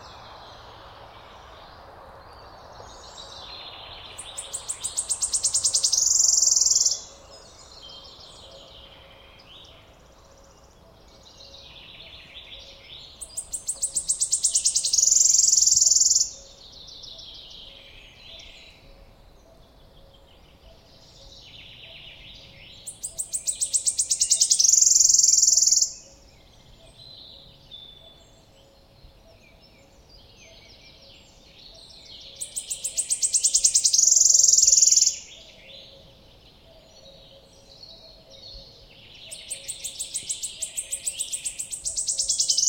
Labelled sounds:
Wood Warbler (Phylloscopus sibilatrix)
- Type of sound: song